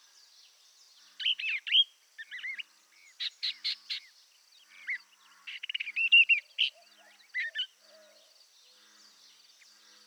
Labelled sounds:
Crissal Thrasher (Toxostoma crissale)